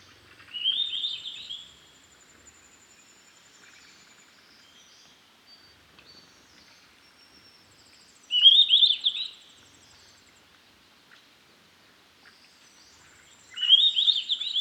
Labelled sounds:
White-browed Bush Robin (Tarsiger indicus)
- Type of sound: song